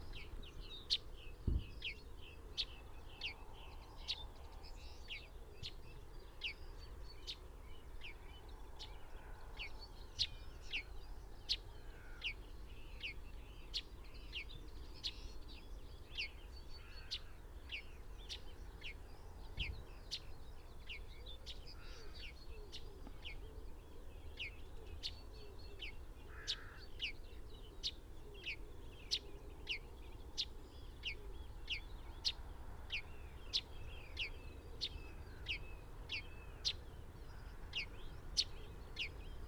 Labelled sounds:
Eurasian Tree Sparrow (Passer montanus)
- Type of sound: call
- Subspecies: montanus
- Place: Ryedale District (near Helperthorpe), North Yorkshire, England, United Kingdom
- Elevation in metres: 80
- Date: 2023-03-29 07:05